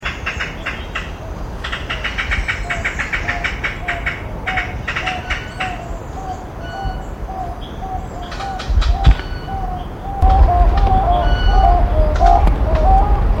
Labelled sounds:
Toucan Barbet (Semnornis ramphastinus)
- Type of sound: alarm call, call, song
- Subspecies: ramphastinus
- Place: Mindo area, Ecuador
- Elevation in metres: 1800
- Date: 1999-10-03 09:00